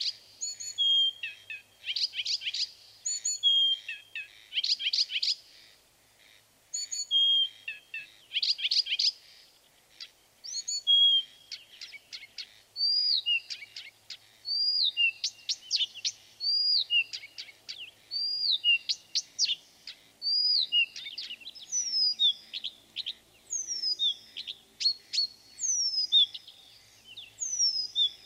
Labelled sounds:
Blyth's Reed Warbler (Acrocephalus dumetorum)
- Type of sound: song